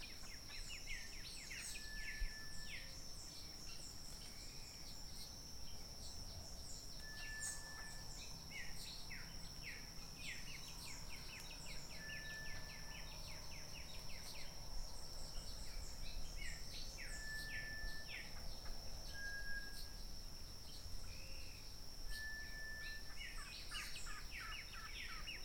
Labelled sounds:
Cinereous Tinamou (Crypturellus cinereus)
- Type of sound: song